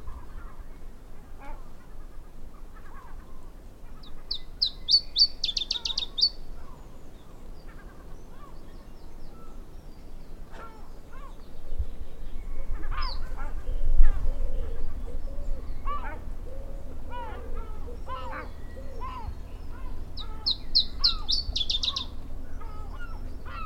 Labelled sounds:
Iberian Chiffchaff (Phylloscopus ibericus)
- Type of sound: song